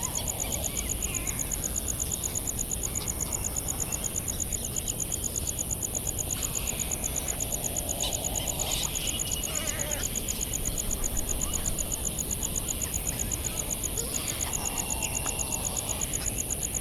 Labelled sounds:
Bonin Petrel (Pterodroma hypoleuca)